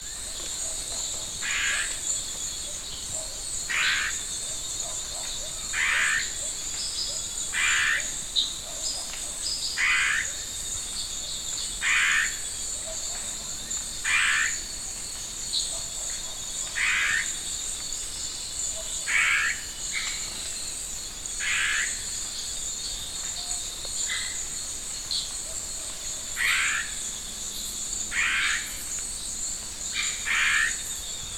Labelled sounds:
Spot-breasted Antvireo (Dysithamnus stictothorax)
- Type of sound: call
- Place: Ubatuba - Folha Seca road, Sao Paulo, Brazil
- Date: 2004-07-22 18:00
- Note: ID certainty 90%. (Archiv. tape 321 side A track 31 seq. A)